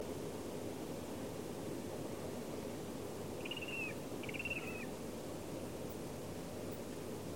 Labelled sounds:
Water Rail (Rallus aquaticus)
- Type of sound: call, flight call, nocturnal flight call
- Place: Driel, Overbetuwe, Gelderland, Netherlands
- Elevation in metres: 10
- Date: 2018-07-20 01:30